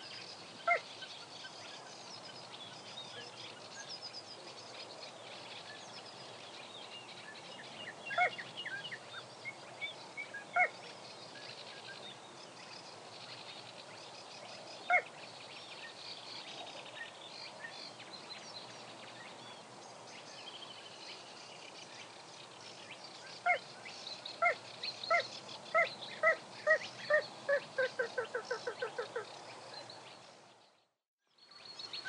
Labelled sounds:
Little Crake (Zapornia parva)
- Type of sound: song